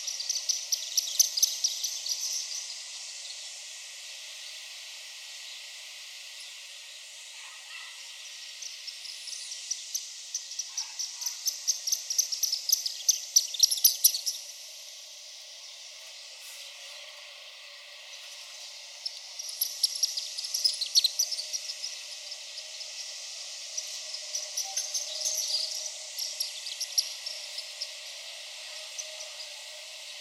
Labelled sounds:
Sick's Swift (Chaetura meridionalis)
- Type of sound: flight call